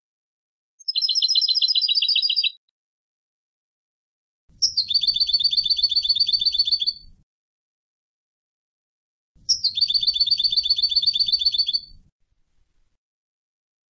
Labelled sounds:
European Goldfinch (Carduelis carduelis)
- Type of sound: song